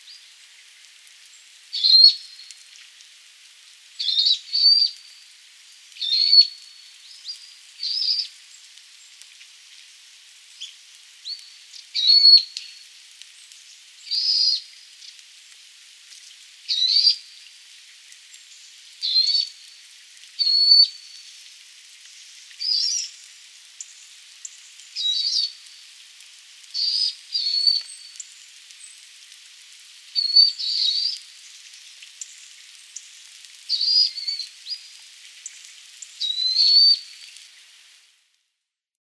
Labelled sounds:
Water Rail (Rallus aquaticus)
- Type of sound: Begging call